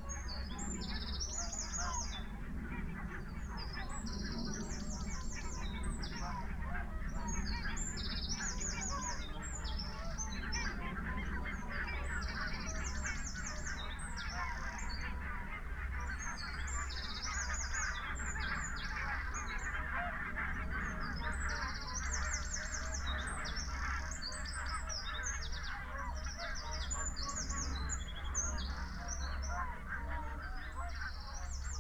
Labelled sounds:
Barnacle Goose (Branta leucopsis)